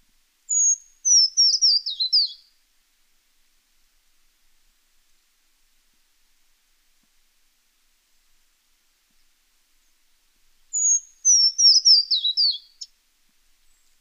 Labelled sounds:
Brown Creeper (Certhia americana)
- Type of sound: song